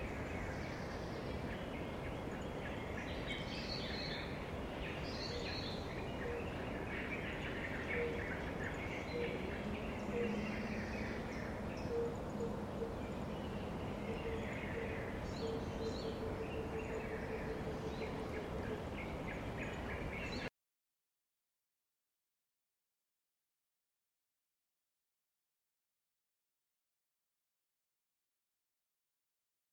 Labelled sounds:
Tambourine Dove (Turtur tympanistria)
- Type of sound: song